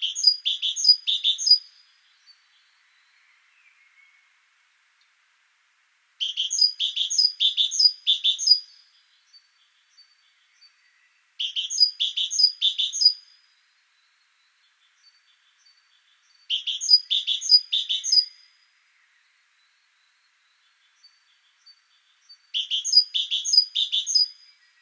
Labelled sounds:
Great Tit (Parus major)